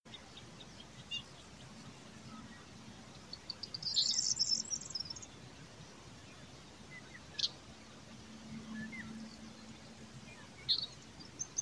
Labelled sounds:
Black-headed Bunting (Emberiza melanocephala)
- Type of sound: call
- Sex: male
- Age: adult
- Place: Donji Andrijevci, Općina Donji Andrijevci, Brodsko-posavska županija, Croatia
- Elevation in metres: 90
- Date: 2021-07-04 07:00
- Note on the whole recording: Same bird as in XC660931; all three types of call plus s fourth type at 1:16; all other calls and song of Emberiza calandra no modifications